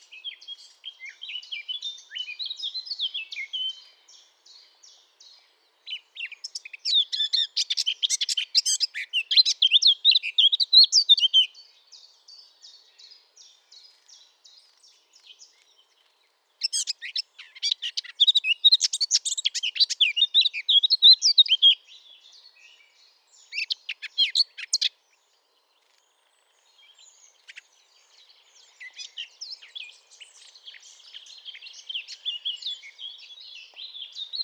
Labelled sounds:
Eurasian Blackcap (Sylvia atricapilla)